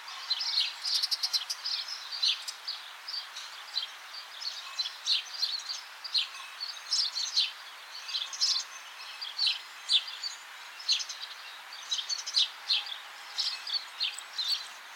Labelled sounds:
Italian Sparrow (Passer italiae)